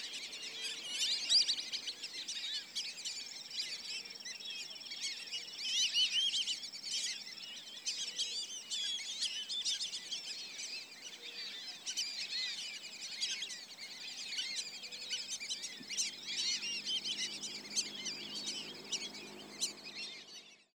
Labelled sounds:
Black-bellied Whistling Duck (Dendrocygna autumnalis)